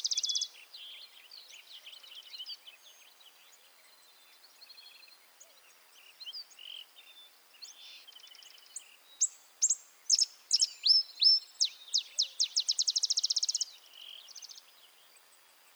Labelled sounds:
Botteri's Sparrow (Peucaea botterii)
- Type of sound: song